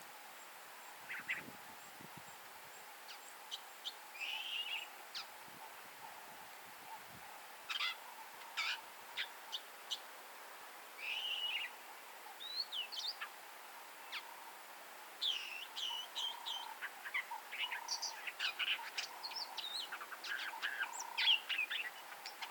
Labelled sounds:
Mocking Cliff Chat (Thamnolaea cinnamomeiventris)
- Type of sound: imitation, song, imitations
- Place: Manyoni, Singida Region, Tanzania
- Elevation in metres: 1100
- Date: 2018-06-09 12:50